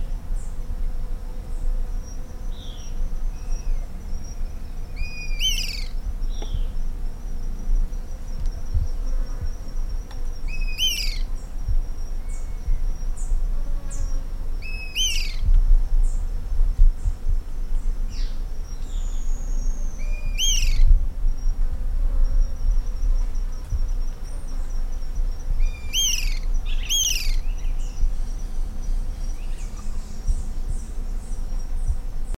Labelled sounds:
Dusky-capped Flycatcher (Myiarchus tuberculifer)